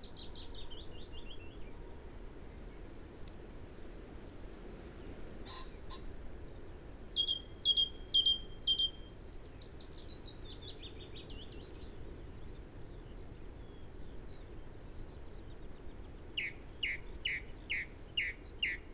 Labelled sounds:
Song Thrush (Turdus philomelos)
- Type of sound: song